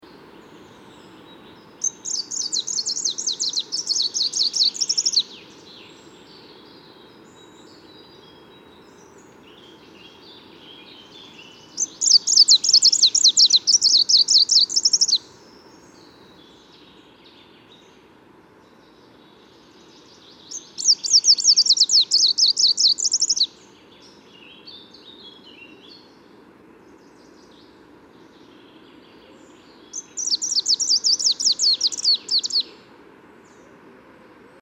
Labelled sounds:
Greenish Warbler (Phylloscopus trochiloides)
- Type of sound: song
- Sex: male
- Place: Cytadela Park, Poznań, Wielkopolskie Voivodeship, Poland
- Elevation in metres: 90
- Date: 2014-06-06 06:30
- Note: habitat: city park Different bird than in XC181213